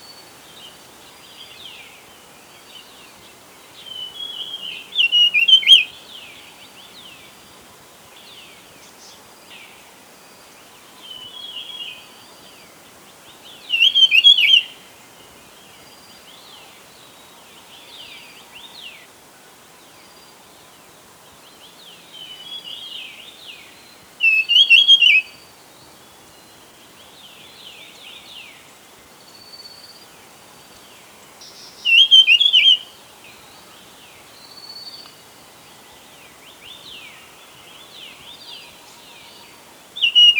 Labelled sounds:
Dusky Fulvetta (Schoeniparus brunneus)
- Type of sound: song